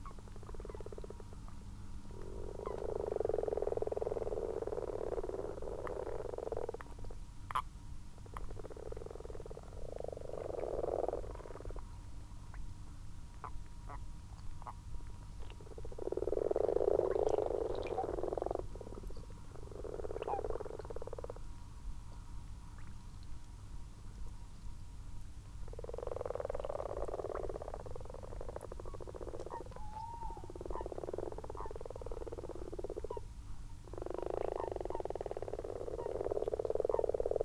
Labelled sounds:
Common Frog (Rana temporaria)
- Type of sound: advertisement call